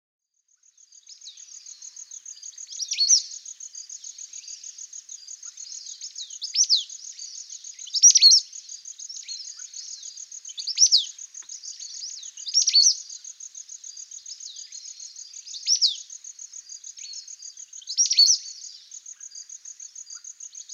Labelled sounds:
Southern Scrub Flycatcher (Sublegatus modestus)
- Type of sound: dawn song
- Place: North-east of Taco Pozo, Chaco, Argentina
- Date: 2013-10-23 06:00